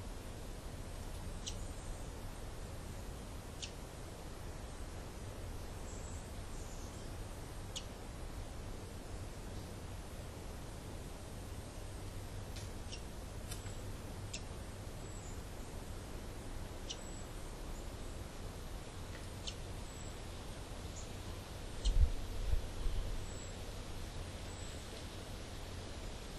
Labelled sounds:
Black-throated Grey Warbler (Setophaga nigrescens)
- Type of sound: call